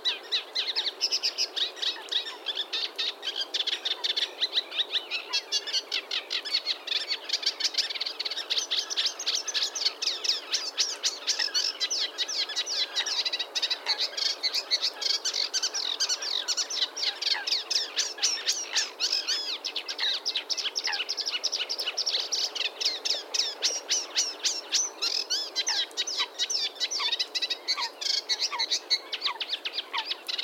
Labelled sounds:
Eurasian Reed Warbler (Acrocephalus scirpaceus)
- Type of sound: song